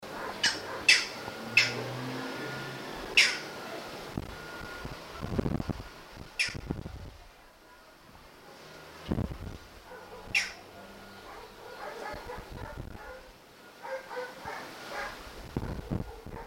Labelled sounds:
Green Heron (Butorides virescens)
- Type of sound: song
- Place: Chinandega, Chinandega, Nicaragua
- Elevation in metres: 60
- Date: 2015-09-05 16:30